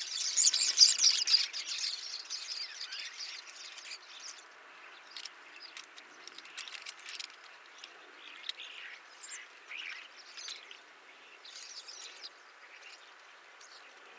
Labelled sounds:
Common Starling (Sturnus vulgaris)